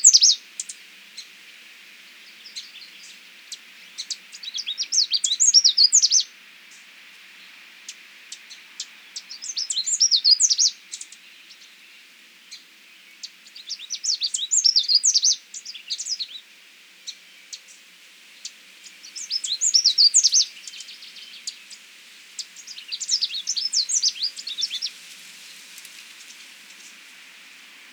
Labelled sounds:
Canada Warbler (Cardellina canadensis)